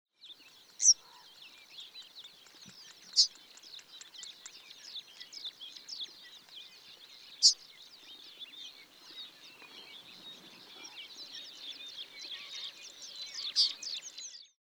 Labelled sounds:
Montane Widowbird (Euplectes psammacromius)
- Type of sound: call
- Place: Plains around Chelinda, Nyika NP, Malawi
- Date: 2017-12-11 05:45